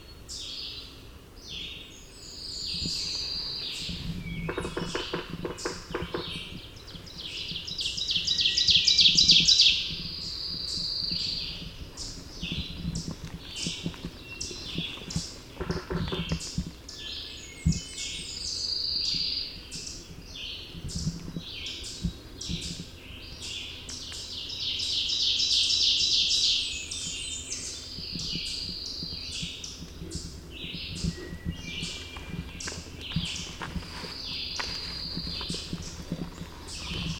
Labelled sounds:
Pine Warbler (Setophaga pinus)
- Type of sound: song